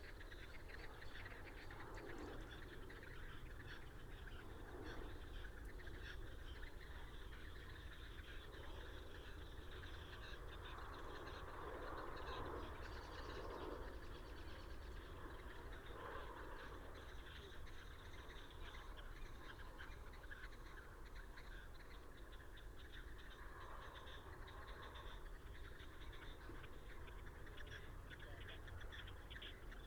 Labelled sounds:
Red-legged Partridge (Alectoris rufa)